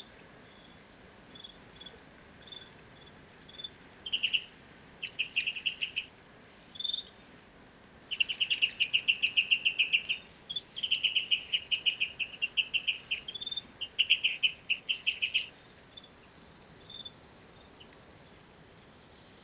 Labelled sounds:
Black-headed Sibia (Heterophasia desgodinsi)